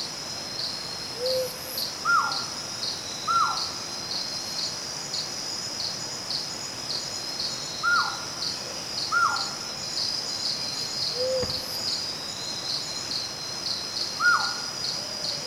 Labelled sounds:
Makira Honeyeater (Meliarchus sclateri)
- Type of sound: call